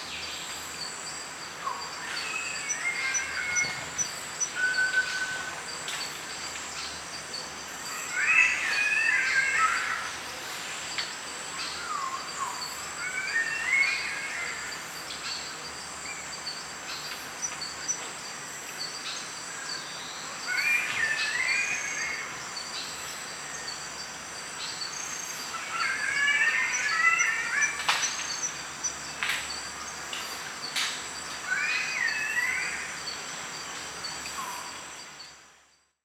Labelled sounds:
Black-eared Catbird (Ailuroedus melanotis)
- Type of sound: song